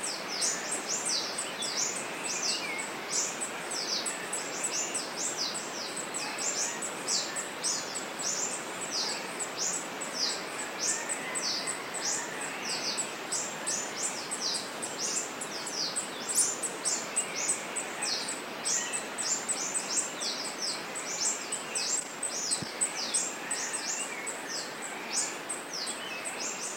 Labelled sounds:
Yellow-throated Bush Tanager (Chlorospingus flavigularis)
- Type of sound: song